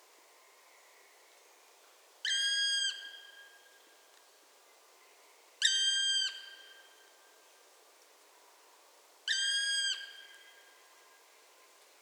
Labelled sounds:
Black Woodpecker (Dryocopus martius)
- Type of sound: call, flight call, keeo call
- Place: Włodawa (near Wlodawa), włodawski, lubelskie, Poland
- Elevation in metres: 170
- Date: 2019-03-20 09:00